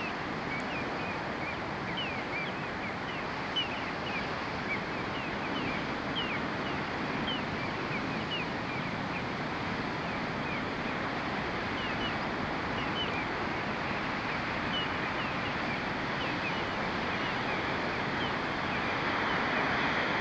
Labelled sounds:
Ruddy Turnstone (Arenaria interpres)